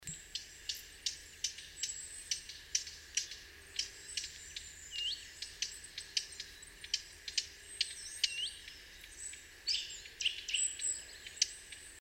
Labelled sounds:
Eurasian Blackcap (Sylvia atricapilla)
- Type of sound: call
- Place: Meadow Nannhofen, Oberbayern, Bayern, Germany
- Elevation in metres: 550
- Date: 2017-08-26 09:00